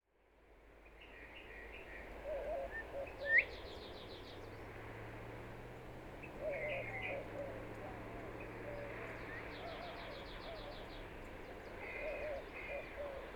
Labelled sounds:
Yucatan Bobwhite (Colinus nigrogularis)
- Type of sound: song
- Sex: male
- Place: Sisal, Hunucmá, Yucatán, Mexico
- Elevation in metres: 0
- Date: 2018-05-23 07:00
- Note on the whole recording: Microphone parabolic stereo Ornitronik and zoom F4